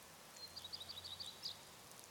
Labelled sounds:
Common Redstart (Phoenicurus phoenicurus)
- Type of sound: nocturnal flight call, song
- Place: Raizeux, Yvelines, Île-de-France, France
- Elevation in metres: 130
- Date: 2022-04-15 01:00